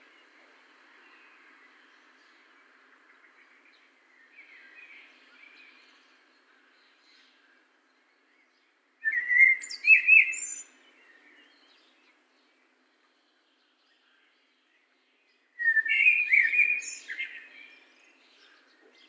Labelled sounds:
Common Blackbird (Turdus merula)